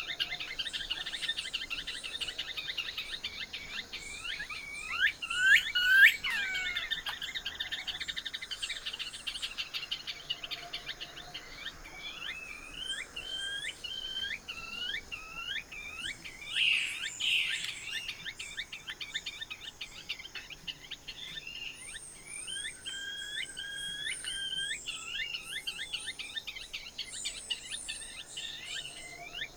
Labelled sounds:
Northern Barred Woodcreeper (Dendrocolaptes sanctithomae)
- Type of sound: call